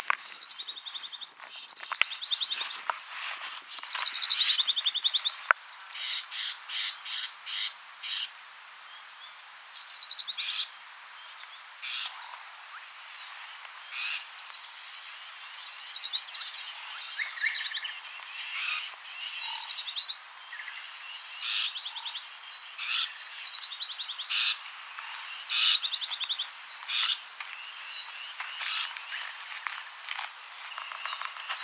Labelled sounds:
Yellow-rumped Seedeater (Crithagra xanthopygia)
- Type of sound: song
- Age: adult
- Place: Afar Zone 3, Oromia, Ethiopia
- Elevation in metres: 950
- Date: 2019-10-27 07:30